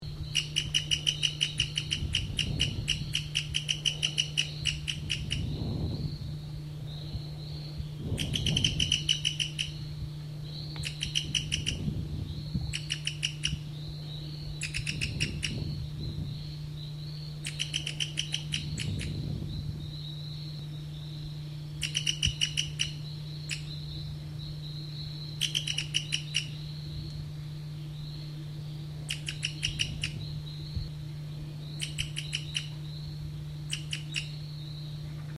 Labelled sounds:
Scale-crested Pygmy Tyrant (Lophotriccus pileatus)
- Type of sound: call
- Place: Las Nubes, Cerro Azul, Panama
- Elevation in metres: 800
- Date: 2007-01-13 9:00